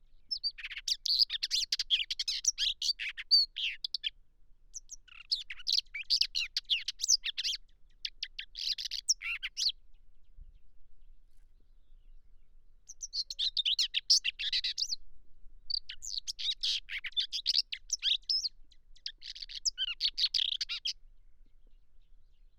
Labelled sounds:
Common Whitethroat (Curruca communis)
- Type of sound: plastic song